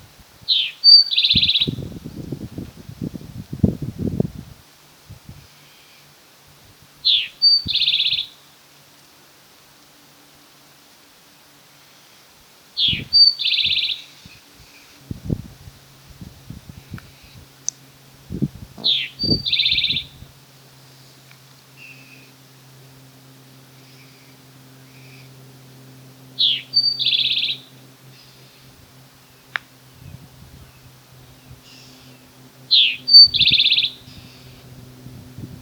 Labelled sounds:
Eastern Towhee (Pipilo erythrophthalmus)
- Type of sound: song
- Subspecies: alleni
- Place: Payne's Creek Historic State Park, Bowling Green, Hardee County, Florida, United States
- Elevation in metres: 20
- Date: 2014-05-09 10:00